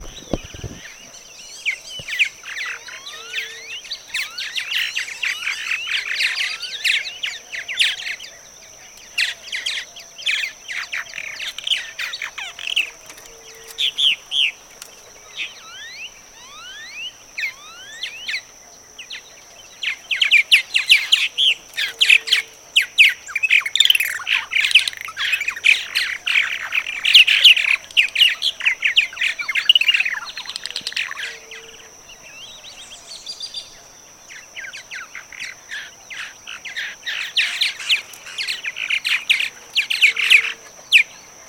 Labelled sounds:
Purple Martin (Progne subis)
- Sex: female, male
- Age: adult
- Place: Estero Llano Grande SP, Texas, United States
- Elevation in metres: 20
- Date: 2023-04-22 07:30
- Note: Recorded with my ZOOM H5 Handy Recorder and High Pass Filter applied with Audacity Many of them sitting on a nest box for several nests